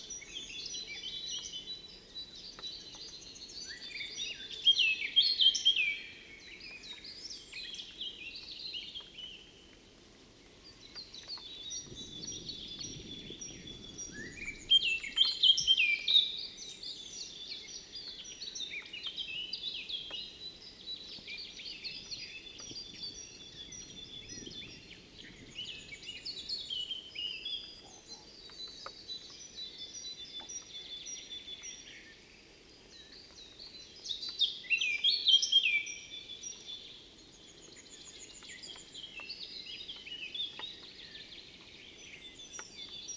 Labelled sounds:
Eurasian Blackcap (Sylvia atricapilla)